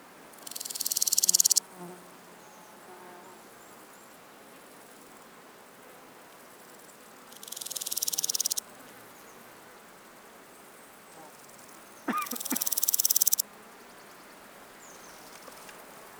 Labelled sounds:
Chorthippus apicalis
- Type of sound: calling song